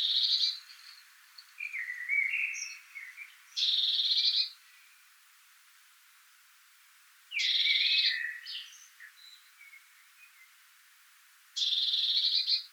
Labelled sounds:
Eurasian Blue Tit (Cyanistes caeruleus)